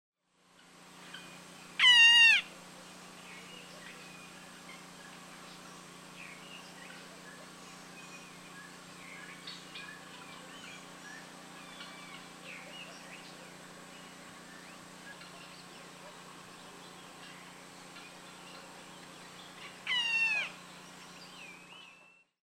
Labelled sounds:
Golden-tailed Woodpecker (Campethera abingoni)
- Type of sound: call
- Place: Okavango river area, Caprivi strip, Namibia
- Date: 2016-11-17 12:00